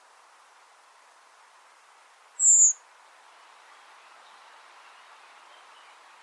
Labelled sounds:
Redwing (Turdus iliacus)
- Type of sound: nocturnal flight call
- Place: Arrondissement de Bayonne (near Urrugne), Pyrénées-Atlantiques, Nouvelle-Aquitaine, France
- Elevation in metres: 20
- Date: 2022-03-27 23:00